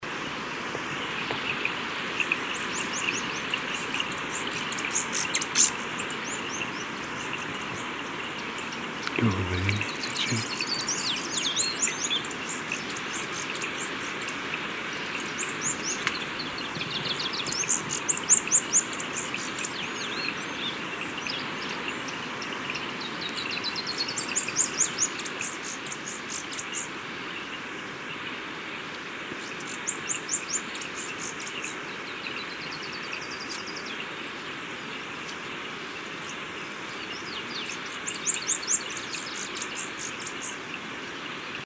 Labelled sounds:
Viridian Metaltail (Metallura williami)
- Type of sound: call
- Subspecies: atrigularis
- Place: Morona-Santiago: Quebrada Galgalán, Ecuador
- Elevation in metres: 3400
- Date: 1993-02-16 6:43